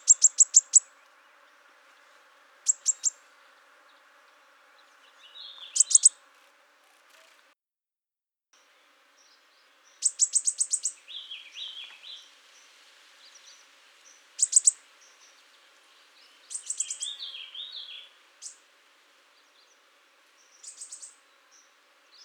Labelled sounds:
Mrs. Gould's Sunbird (Aethopyga gouldiae)
- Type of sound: call